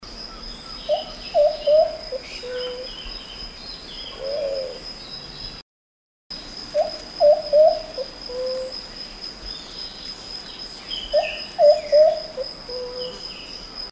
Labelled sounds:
Plumbeous Pigeon (Patagioenas plumbea)
- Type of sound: Song
- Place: RPPN Serra Bonita, Camacan, Bahia., Brazil
- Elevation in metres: 700
- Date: 2009-01-23 06:55